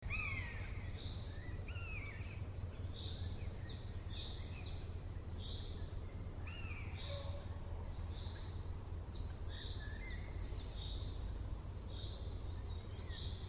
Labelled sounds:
Common Buzzard (Buteo buteo)
- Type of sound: flight call
- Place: Königstuhl Heidelberg, Germany
- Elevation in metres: 550
- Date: 2017-04-27 11:30